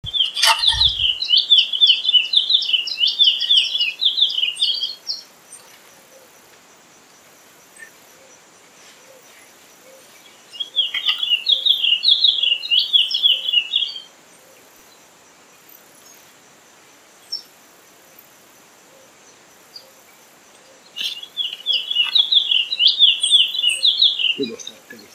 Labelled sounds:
Chestnut-bellied Seed Finch (Sporophila angolensis)
- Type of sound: song
- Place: Santa Rita do Novo Destino, Goiás, Povoado de placa, Brazil
- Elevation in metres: 600
- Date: 2018-02-12 15:24